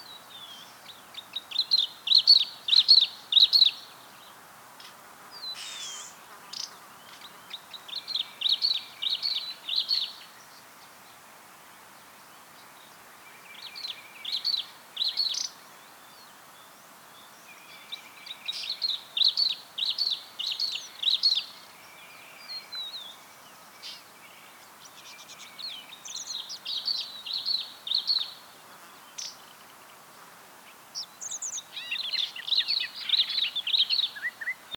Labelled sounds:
Long-billed Crombec (Sylvietta rufescens)
- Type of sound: song